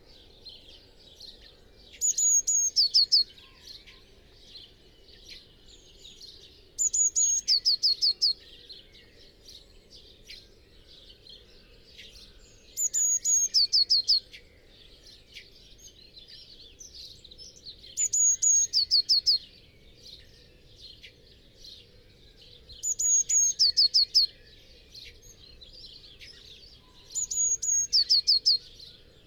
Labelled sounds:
Eurasian Blue Tit (Cyanistes caeruleus)
- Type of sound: call